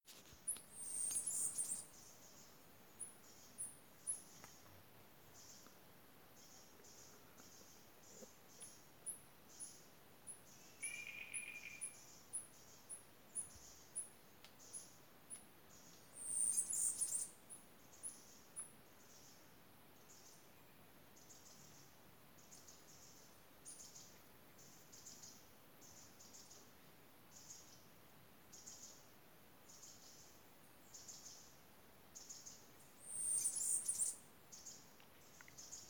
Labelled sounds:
Slaty Finch (Haplospiza rustica)
- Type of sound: song
- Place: Santa Bárbara, Santander, Colombia
- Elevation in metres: 1900
- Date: 2018-09-09 09:30